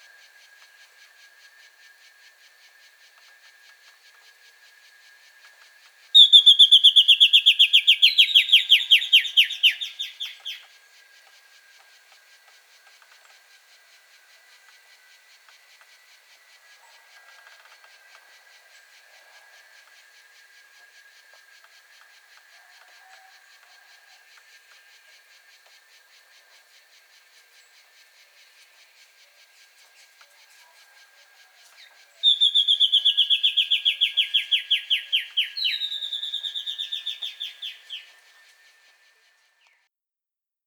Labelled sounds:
White-bellied Antbird (Myrmeciza longipes)
- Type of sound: song